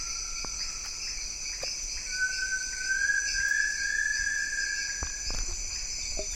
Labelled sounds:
Variegated Tinamou (Crypturellus variegatus)
- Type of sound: song
- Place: Manaus, Amazonas, Brazil
- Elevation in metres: 130
- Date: 2014-03-11 17:30